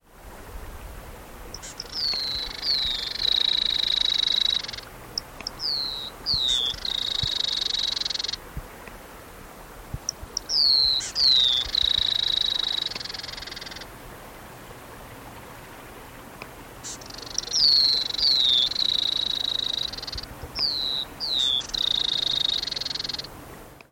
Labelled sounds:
Merida Wren (Cistothorus meridae)
- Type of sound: song
- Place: Los Frailes, Mérida, Venezuela
- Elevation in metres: 3500
- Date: 2014-02-13 00:00